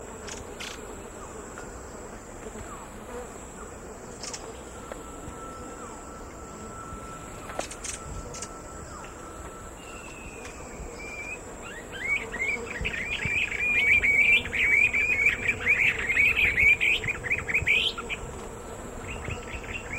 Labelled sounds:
Emperor Fairywren (Malurus cyanocephalus)
- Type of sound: song
- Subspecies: bonapartii
- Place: Amamapare, Freeport, Papua, Indonesia
- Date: 2002-04-19 09:30